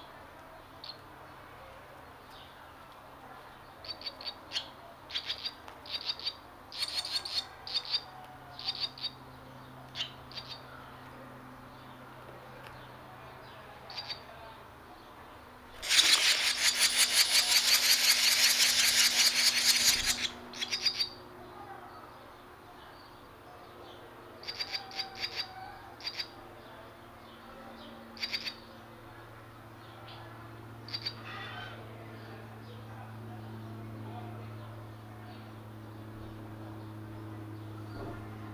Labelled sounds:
Barn Swallow (Hirundo rustica)
- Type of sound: begging call